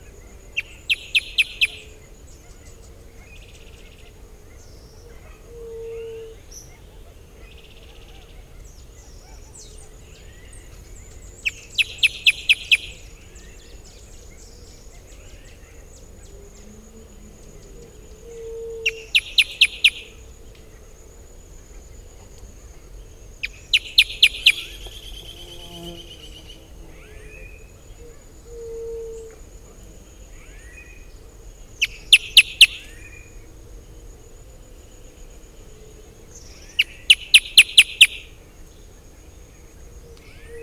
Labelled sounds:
Band-tailed Hornero (Furnarius figulus)
- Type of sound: song
- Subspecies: figulus
- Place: Rio João Mendes, Niterói, Rio de Janeiro, Brazil
- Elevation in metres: 0
- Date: 2020-11-24 07:50